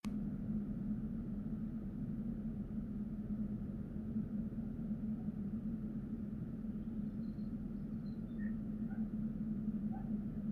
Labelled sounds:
Little Owl (Athene noctua)
- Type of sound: call, flight call
- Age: adult
- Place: Campo de Gibraltar (near Tarifa), Cádiz, Andalucía, Spain
- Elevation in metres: 20
- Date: 2019-12-11 03:30